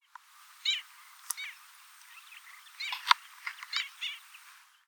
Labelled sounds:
Stresemann's Bushcrow (Zavattariornis stresemanni)
- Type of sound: call
- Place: Borena, Oromia, Ethiopia
- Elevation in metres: 1500
- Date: 2012-09-22 10:30